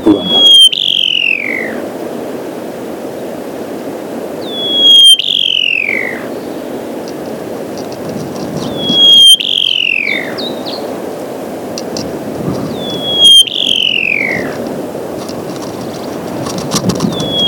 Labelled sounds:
African Rock Pipit (Anthus crenatus)
- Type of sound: song